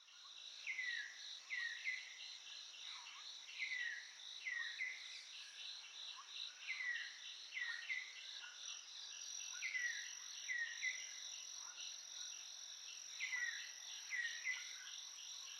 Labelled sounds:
African Emerald Cuckoo (Chrysococcyx cupreus)
- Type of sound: song
- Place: Forêt d'Ebogo, Nyong-et-So, Cameroon
- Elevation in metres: 650
- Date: 2015-10-18 08:00
- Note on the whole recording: Also Gymnobucco sp. in background (as per J. Girard)